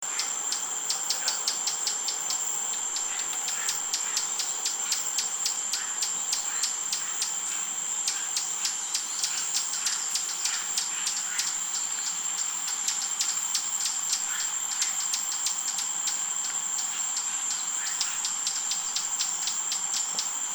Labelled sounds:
Swallow-tailed Hummingbird (Eupetomena macroura)
- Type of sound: song
- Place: RPPN Estação Veracel, Porto Seguro, Bahia, Brazil
- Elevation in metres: 90
- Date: 2015-09-24 14:00